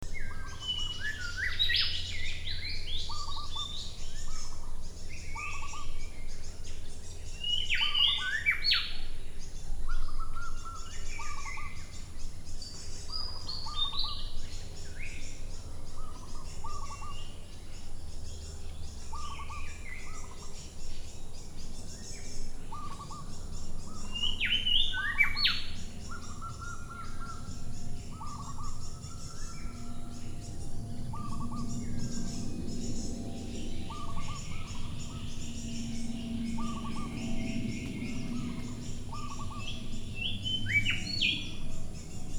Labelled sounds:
Mangrove Whistler (Pachycephala cinerea)
- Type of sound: song
- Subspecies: cinerea
- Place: Lukut Mangroves, Negri Sembilan, Malaysia
- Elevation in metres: 2
- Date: 2011-05-05 07:30